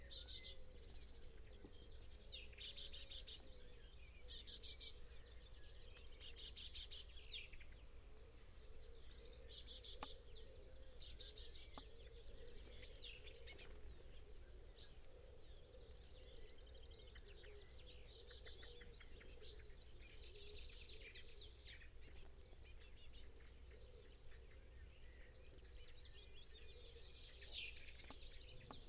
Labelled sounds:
Great Tit (Parus major)
- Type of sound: begging call
- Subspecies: newtoni
- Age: juvenile
- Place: Ryedale District, (near Helperthorpe), North Yorkshire, England, United Kingdom
- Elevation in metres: 80
- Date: 2019-06-13 06:57
- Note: Great tit call ... not filtered ... parabolic ... background ... adults with young